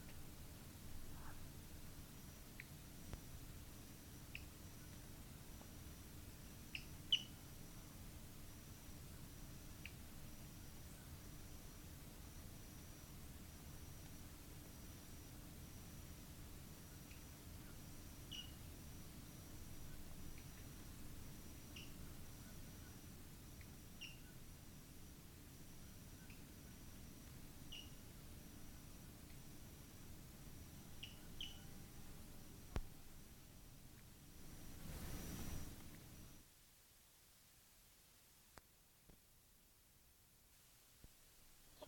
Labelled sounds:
Pearly-vented Tody-Tyrant (Hemitriccus margaritaceiventer)